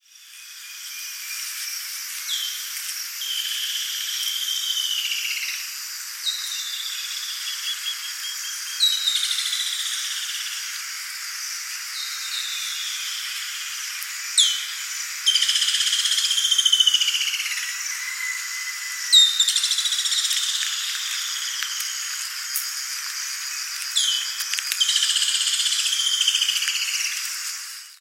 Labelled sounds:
Woodland Kingfisher (Halcyon senegalensis)
- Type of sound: call
- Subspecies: fuscopileus
- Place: University of Ghana campus, Accra, Ghana
- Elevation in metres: 70
- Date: 2021-11-23 04:44